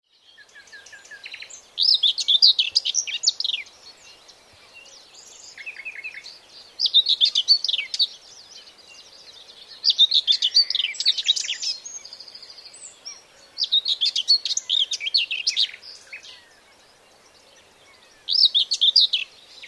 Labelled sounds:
Common Whitethroat (Curruca communis)
- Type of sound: Song
- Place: Rode Pad k3, Meijendel, Wassenaar, ZH, Netherlands
- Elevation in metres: 4
- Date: 2011-06-02 06:15
- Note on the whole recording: [52.131, 4.327]